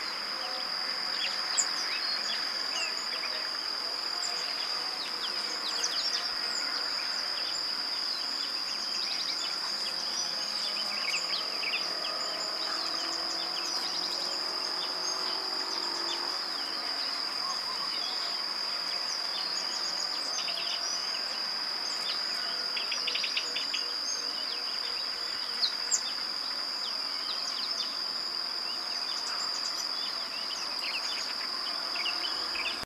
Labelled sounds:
Papyrus Canary (Crithagra koliensis)
- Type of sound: song